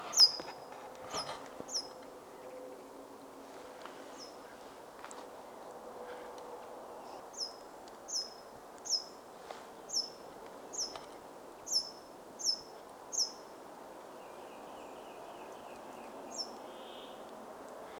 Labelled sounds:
Brambling (Fringilla montifringilla)
- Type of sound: alarm call
- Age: adult
- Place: Sodankylä (near Kersilö), Northern Lapland, Lapland, Finland
- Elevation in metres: 190
- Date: 2022-05-13 14:30